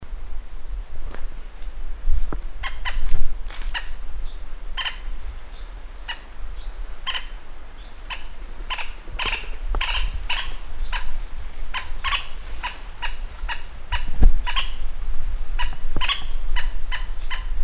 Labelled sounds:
Pale-billed Woodpecker (Campephilus guatemalensis)
- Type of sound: call
- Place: Chan Chich lodge, Belize
- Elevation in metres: 140
- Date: 2019-03-06 11:00